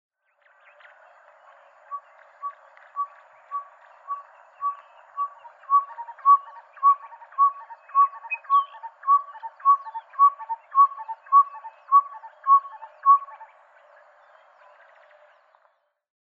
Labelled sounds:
Black-collared Barbet (Lybius torquatus)
- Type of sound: duet
- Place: Cheetah Inn area, Hoedspruit, Limpopo, South Africa
- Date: 2013-02-12 07:00